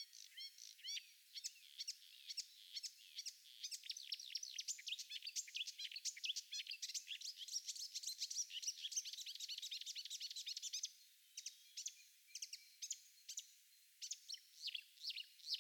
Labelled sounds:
Marsh Warbler (Acrocephalus palustris)
- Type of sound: song